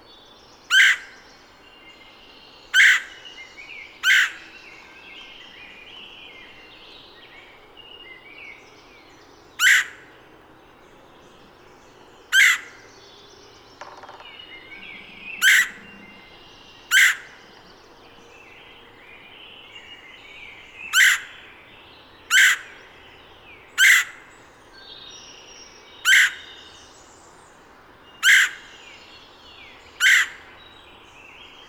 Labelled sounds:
Red-headed Woodpecker (Melanerpes erythrocephalus)